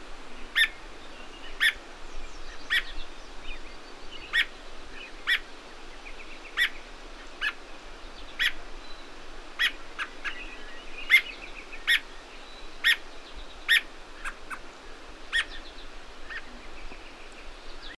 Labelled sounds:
American Robin (Turdus migratorius)